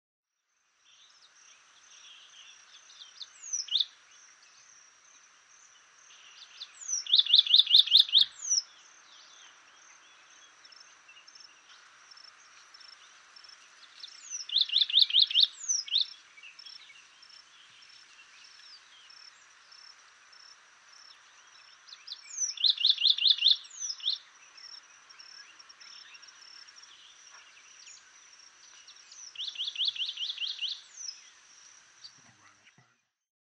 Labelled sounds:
Golden-breasted Bunting (Emberiza flaviventris)
- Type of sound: song
- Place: Kurisa Moya, Tzaneen, Limpopo, South Africa
- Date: 2013-02-05 15:00